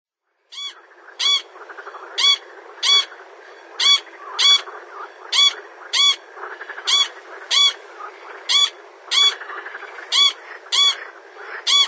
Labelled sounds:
Corn Crake (Crex crex)
- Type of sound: call
- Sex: female
- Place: Amstelveen, Middelpolder, Netherlands
- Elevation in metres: 0
- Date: 2007-06-05 23:30
- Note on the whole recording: female calling, probably advertising for a male when these are absent